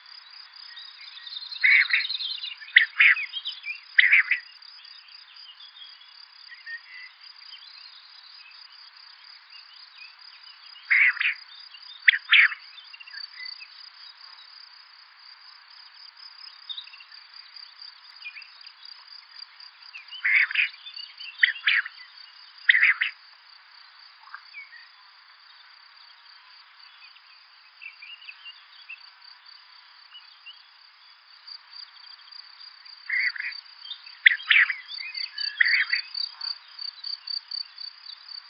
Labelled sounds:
Common Quail (Coturnix coturnix)
- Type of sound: call
- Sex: male
- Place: Bruscoli, Florence, Tuscany, Italy
- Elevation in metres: 800
- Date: 2011-06-15 13:00